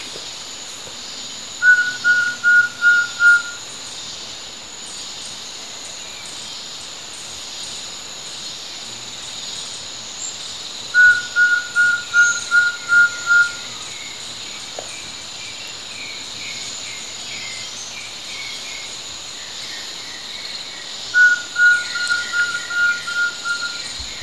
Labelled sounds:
Central American Pygmy Owl (Glaucidium griseiceps)
- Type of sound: song
- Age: adult
- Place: Filo Cerro Murrucucú, Vda La Oscurana. Tierralta, Cordoba., Colombia
- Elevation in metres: 650
- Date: 2021-02-24 09:23